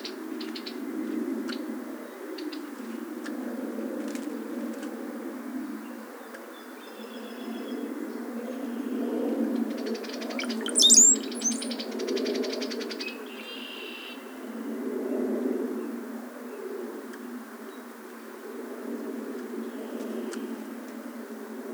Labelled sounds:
Brown-headed Cowbird (Molothrus ater)